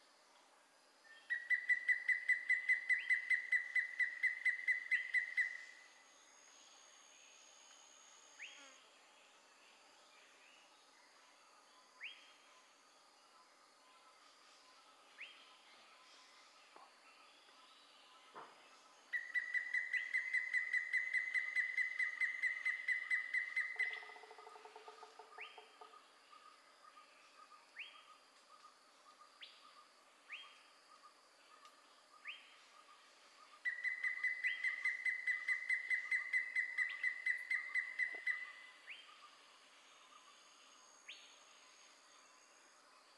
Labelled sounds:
Grey-headed Woodpecker (Picus canus)
- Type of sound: call
- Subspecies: guerini
- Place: Khao Yai NP, Thailand
- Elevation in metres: 750
- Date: 2023-03-16 16:00